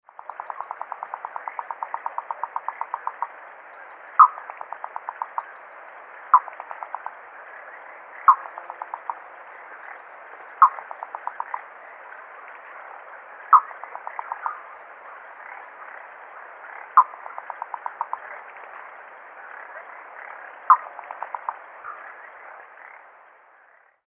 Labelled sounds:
Band-tailed Nighthawk (Nyctiprogne leucopyga)
- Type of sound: song
- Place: Ruta Transpantaneira-Puerto Jofre, Brazil
- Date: 1990-11-16